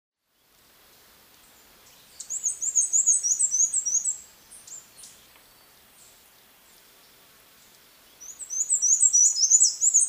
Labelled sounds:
Black-and-white Warbler (Mniotilta varia)
- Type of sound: song
- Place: Viera Wetlands, Florida, United States
- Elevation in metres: 10
- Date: 2018-04-12 09:29